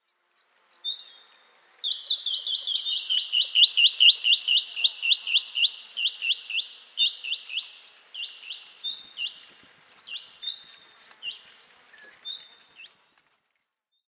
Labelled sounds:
Mulga Parrot (Psephotellus varius)
- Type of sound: call, flight call
- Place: Wyperfeld National Park (near Yaapeet), Victoria, Australia
- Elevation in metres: 80
- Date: 2014-10-11 08:00